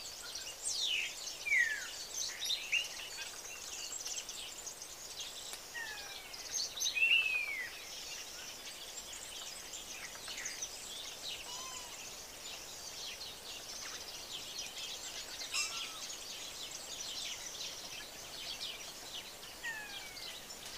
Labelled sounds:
Spotless Starling (Sturnus unicolor)
- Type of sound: call